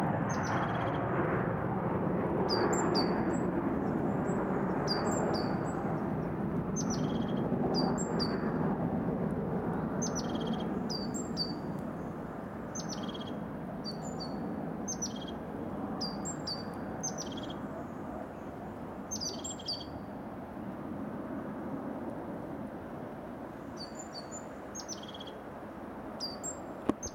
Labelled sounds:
Great Tit (Parus major)
- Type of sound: call
- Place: La Pava, Gavá, Barcelona, Catalunya, Spain
- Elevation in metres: 0
- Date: 2019-03-10 18:30
- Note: Upon hearing what I believed to be a Crested Tit, I approached closer to sound-record, only to discover two Great Tits, one of which was calling like a Great Tit, the other like a Crested Tit. At the time I was fully certain of this, but upon re-listening at home, it sounds so convincing that perhaps there was also a Crested Tit which I couldn't see?